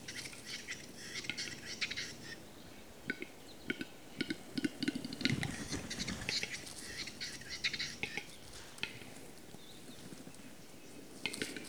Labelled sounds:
Western Capercaillie (Tetrao urogallus)
- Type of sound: song